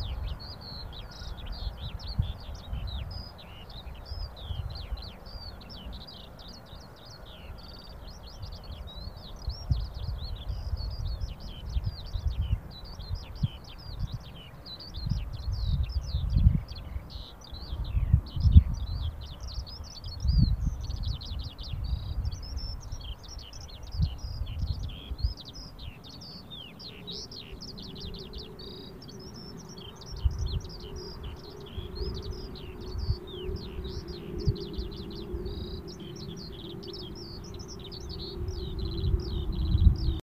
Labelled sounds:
Eurasian Skylark (Alauda arvensis)
- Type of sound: song